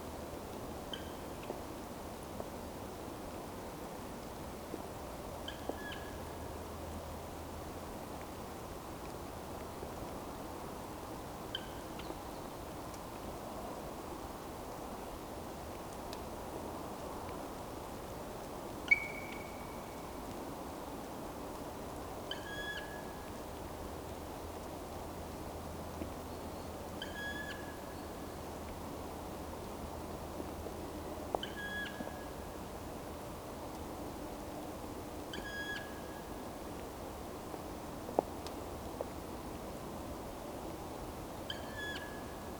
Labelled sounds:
Black Woodpecker (Dryocopus martius)